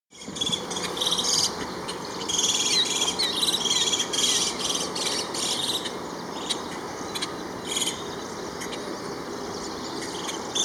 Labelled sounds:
Yellow-headed Blackbird (Xanthocephalus xanthocephalus)
- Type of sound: begging call
- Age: juvenile
- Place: Ken Euers Nature Area (near Green Bay), Brown County, Wisconsin, United States
- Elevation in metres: 180
- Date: 2021-06-25 08:09